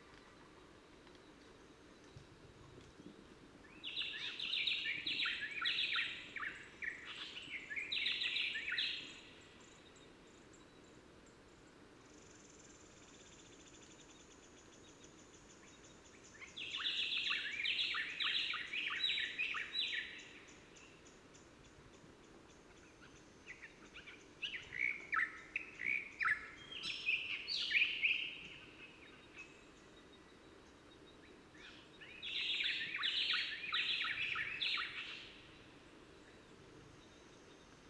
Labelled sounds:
Bronzed Drongo (Dicrurus aeneus)
- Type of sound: song